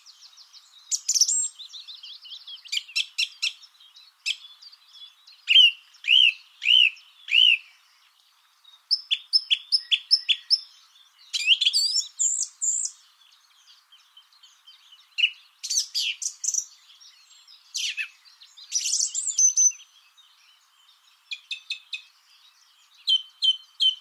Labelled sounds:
Song Thrush (Turdus philomelos)
- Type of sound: song